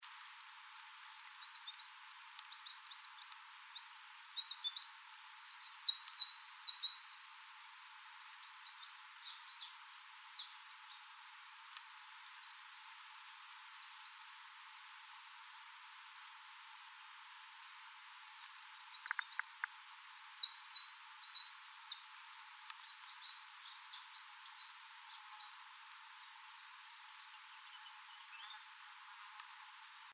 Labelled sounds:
Golden-fronted Whitestart (Myioborus ornatus)
- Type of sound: song
- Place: Planada de las Diglossas, Colombia
- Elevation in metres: 2000
- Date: 2021-10-15 08:00